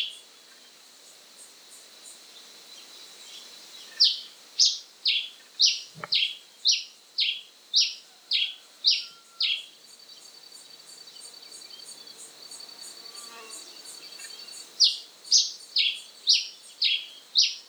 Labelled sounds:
Red Pileated Finch (Coryphospingus cucullatus)
- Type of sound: dawn song